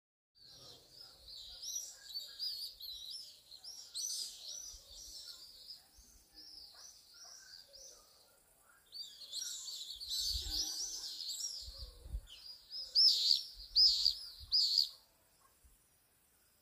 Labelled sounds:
Pallid Swift (Apus pallidus)
- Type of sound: call
- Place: Sila National Park, Province of Cosenza, Calabria, Italy
- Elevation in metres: 1215
- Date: 2019-08-21 20:00
- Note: colonia nidificante n.20 cp (curia) - PARCO NAZ. SILA - agro di San Giovanni in Fiore (CS)